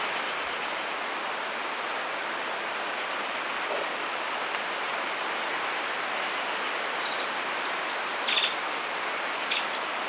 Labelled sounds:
Rufous Sibia (Heterophasia capistrata)